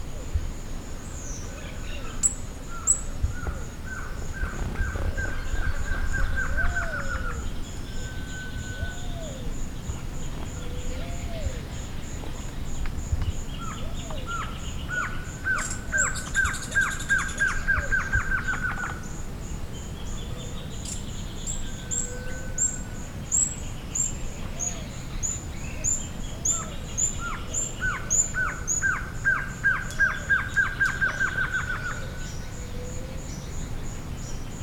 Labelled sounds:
Glossy Antshrike (Sakesphorus luctuosus)
- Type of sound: song
- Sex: male
- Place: Oriximiná, Pará, Brazil
- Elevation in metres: 20
- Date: 2016-07-15 07:00